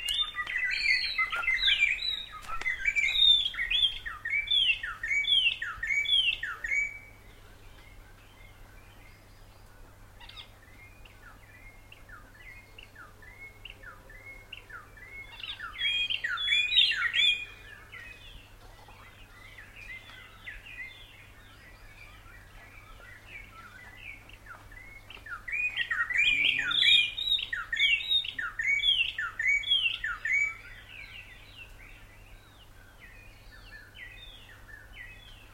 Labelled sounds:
White-browed Robin-Chat (Cossypha heuglini)
- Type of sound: song